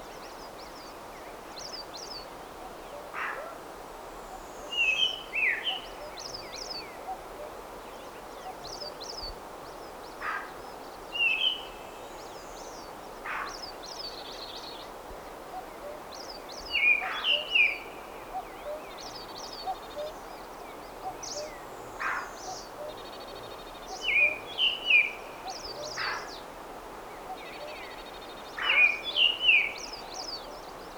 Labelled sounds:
Kessler's Thrush (Turdus kessleri)
- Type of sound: song